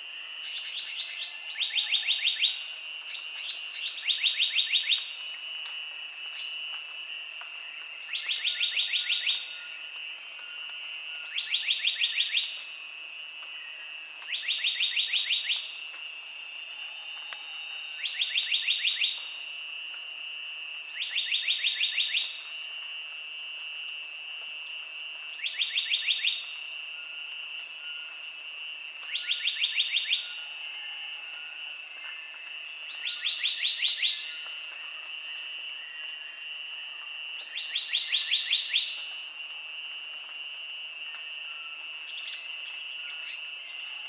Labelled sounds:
Black-naped Monarch (Hypothymis azurea)
- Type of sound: song